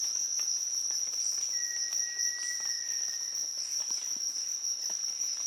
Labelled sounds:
Little Tinamou (Crypturellus soui)
- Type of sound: call
- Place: Rio Preto da Eva, State of Amazonas, Brazil
- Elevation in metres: 120
- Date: 2018-07-18 06:33